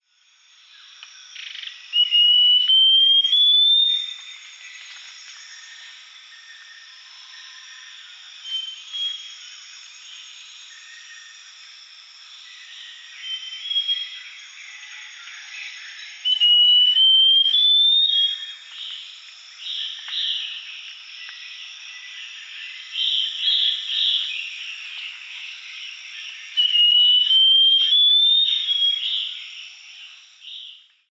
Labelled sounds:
Scaly-crowned Babbler (Malacopteron cinereum)
- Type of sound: song
- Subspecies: cinereum
- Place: Johor, Panti Forest Reserve, Bunker Trail, cKm5, Malaysia
- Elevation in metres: 40
- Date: 2012-12-31 08:00